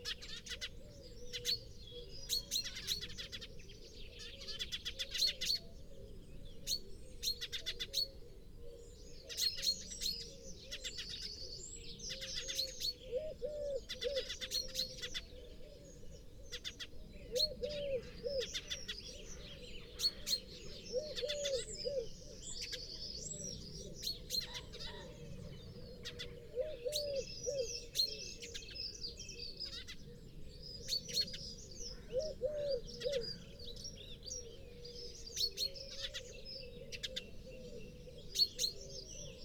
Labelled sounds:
Eurasian Tree Sparrow (Passer montanus)
- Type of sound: call